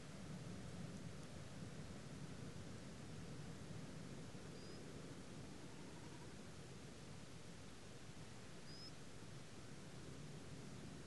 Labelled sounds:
Common Sandpiper (Actitis hypoleucos)
- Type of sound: nocturnal flight call
- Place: Ballyvoge, Cork, County Cork, Ireland
- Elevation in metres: 50
- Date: 2022-05-14 02:00